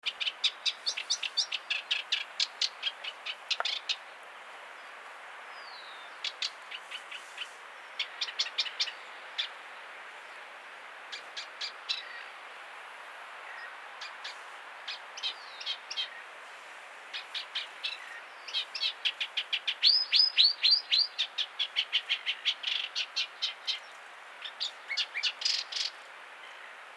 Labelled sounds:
Icterine Warbler (Hippolais icterina)
- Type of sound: song
- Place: Port Nolloth, Namakwa, Northern Cape, South Africa
- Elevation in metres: 10
- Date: 2018-12-17 04:30